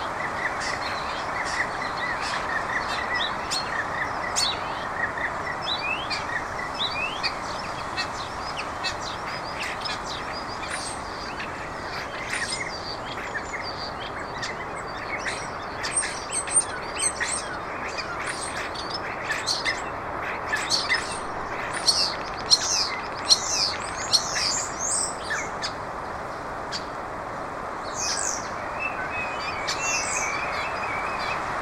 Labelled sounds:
Common Starling (Sturnus vulgaris)
- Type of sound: song